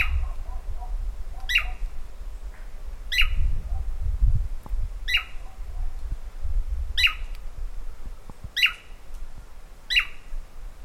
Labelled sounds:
Blue Manakin (Chiroxiphia caudata)
- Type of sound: call